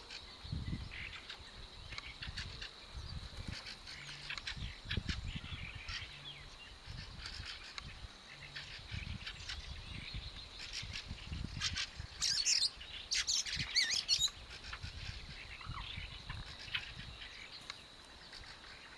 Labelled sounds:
Fieldfare (Turdus pilaris)
- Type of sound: song